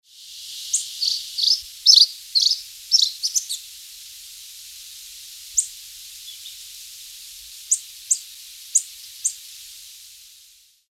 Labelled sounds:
Grey-hooded Sierra Finch (Phrygilus gayi)
- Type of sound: song
- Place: Reserva Yerba Loca, Region Metropolitana, Chile
- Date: 2003-10-14